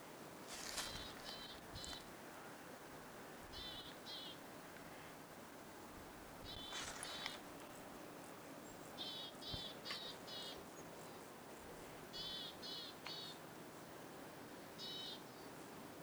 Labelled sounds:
Willow Tit (Poecile montanus)
- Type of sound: call
- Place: Rhoon, Albrandswaard, South Holland, Netherlands
- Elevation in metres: 0
- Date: 2022-09-12 11:59